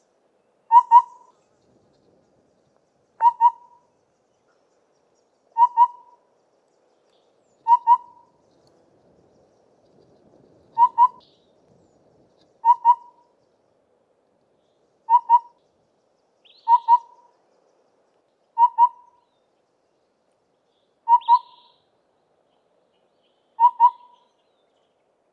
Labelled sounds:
Southern Boubou (Laniarius ferrugineus)
- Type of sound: song
- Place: Makana Local Municipality, Western District, Eastern Cape, South Africa
- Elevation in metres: 650
- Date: 2021-07-04 11:30